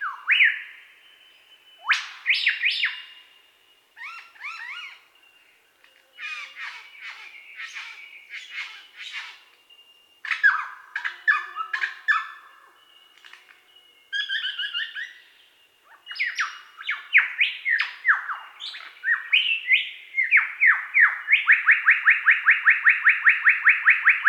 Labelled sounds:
Superb Lyrebird (Menura novaehollandiae)
- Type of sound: song